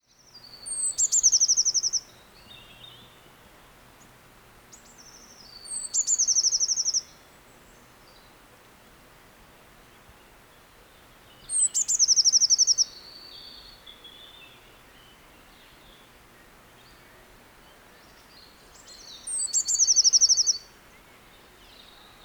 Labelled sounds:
Eurasian Blue Tit (Cyanistes caeruleus)
- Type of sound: song
- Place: Roussayrolles, Tarn, Occitanie, France
- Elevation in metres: 420
- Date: 2017-03-11 16:45
- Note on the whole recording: Same bird as XC383496